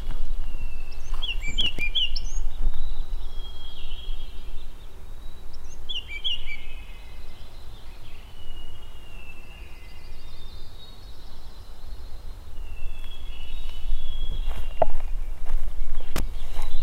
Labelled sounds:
Ruby-crowned Kinglet (Corthylio calendula)